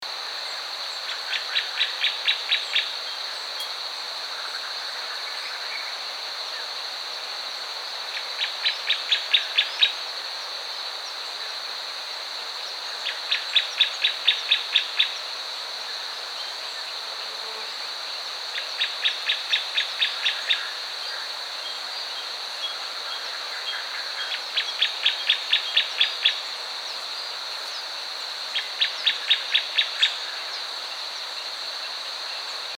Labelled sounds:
Grey-backed Camaroptera (Camaroptera brevicaudata)
- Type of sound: song
- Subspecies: erlangeri
- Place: Amani Mountain Reserve, Tanga, Tanzania
- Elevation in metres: 1100
- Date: 2017-10-16 10:25
- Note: Same bird as XC429867, XC429868